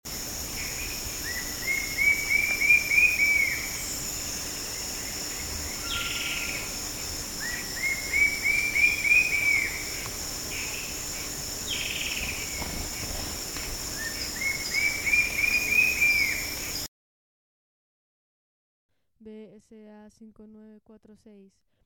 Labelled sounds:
Citron-bellied Attila (Attila citriniventris)
- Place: PNN Chiribiquete, cunaré- Amú, Colombia
- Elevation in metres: 350
- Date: 2001-01-02